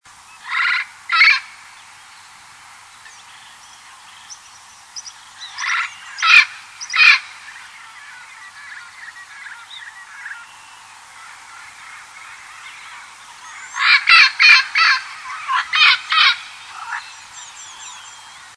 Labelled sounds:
Yellow-crowned Amazon (Amazona ochrocephala)
- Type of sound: call
- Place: Hato La Hidra, Las Vegas, Cojedes 9.21, -68.32, Venezuela
- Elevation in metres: 110
- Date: 2004-02-14 07:30
- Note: Calls of a perched pair